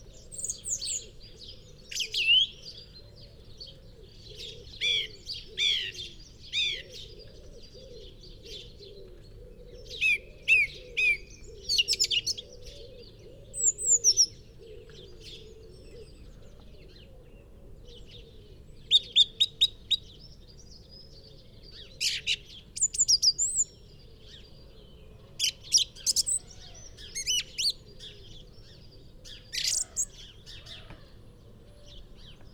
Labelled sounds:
Song Thrush (Turdus philomelos)
- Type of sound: song
- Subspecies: clarkei
- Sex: male
- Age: adult
- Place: Ryedale District (near Helperthorpe), North Yorkshire, England, United Kingdom
- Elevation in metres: 80
- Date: 2023-02-06 06:27